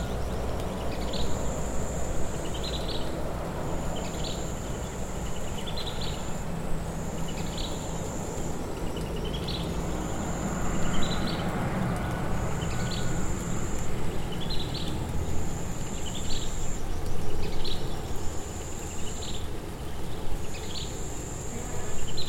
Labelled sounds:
Mouse-colored Tyrannulet (Phaeomyias murina)
- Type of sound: song